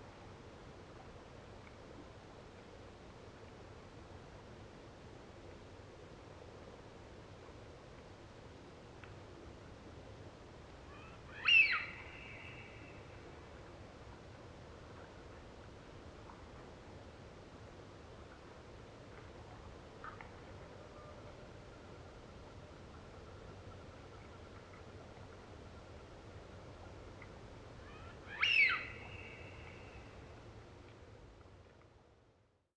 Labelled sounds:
Eurasian Wigeon (Mareca penelope)
- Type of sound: song